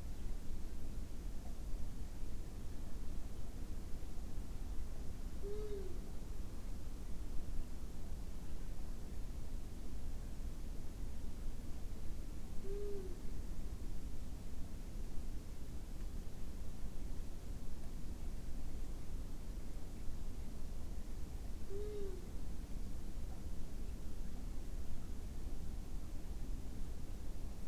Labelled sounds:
Long-eared Owl (Asio otus)